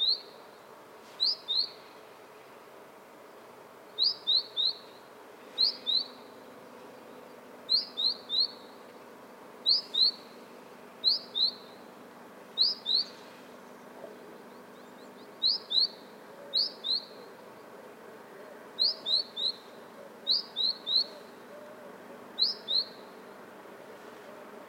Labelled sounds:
Great Tit (Parus major)
- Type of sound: call